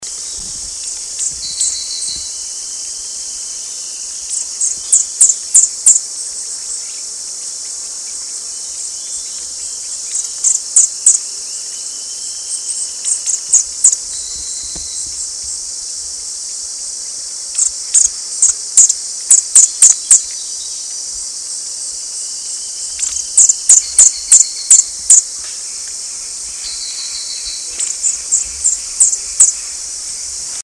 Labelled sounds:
Spectacled Tetraka (Xanthomixis zosterops)
- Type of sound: call
- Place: Mantadia National Park, Moramanga, Toamasina, Madagascar
- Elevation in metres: 950
- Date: 2013-12-17 10:30